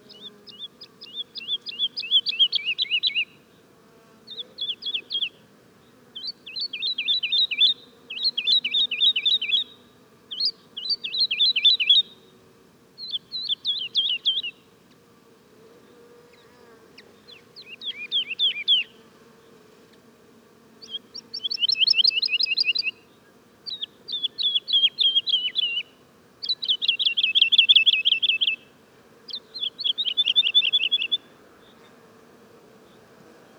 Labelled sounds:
Woodlark (Lullula arborea)
- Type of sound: song